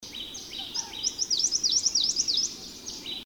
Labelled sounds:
Blyth's Leaf Warbler (Phylloscopus reguloides)
- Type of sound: song
- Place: vasda national park, India
- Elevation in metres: 10
- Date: 2012-03-11